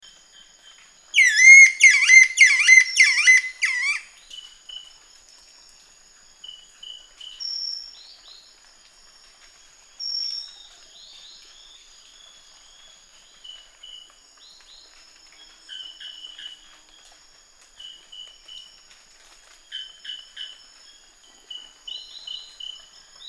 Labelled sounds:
Bar-bellied Woodcreeper (Hylexetastes stresemanni)
- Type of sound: song
- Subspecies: insignis
- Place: Mitu, Vaupes, Colombia
- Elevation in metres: 190
- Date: 2011-06-14 05:40